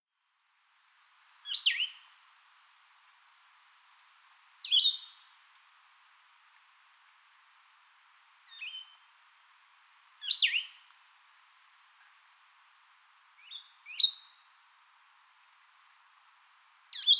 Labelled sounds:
Blue-headed Vireo (Vireo solitarius)
- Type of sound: song
- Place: Locust Spring, Blue Grass, Highland County, Virginia, United States
- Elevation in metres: 1100
- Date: 2017-06-03 11:30
- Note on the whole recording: Field Number: VA2017 JRS 72